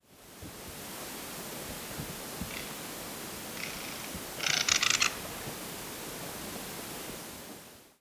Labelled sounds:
Mistle Thrush (Turdus viscivorus)
- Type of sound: call, flight call
- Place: Hoya de Huesca/Plana de Uesca (near Loarre), Huesca, Aragón, Spain
- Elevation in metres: 1300
- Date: 2021-03-05 18:00
- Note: High-pass 300hz Noise-reduction -5db Normalized -10db